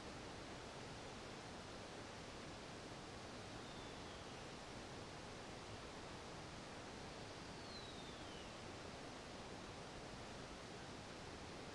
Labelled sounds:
Tawny Fish Owl (Ketupa flavipes)
- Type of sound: call